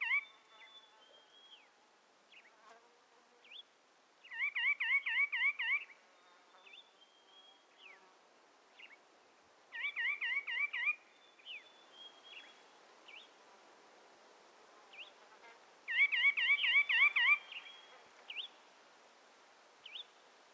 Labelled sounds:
White-breasted Nuthatch (Sitta carolinensis)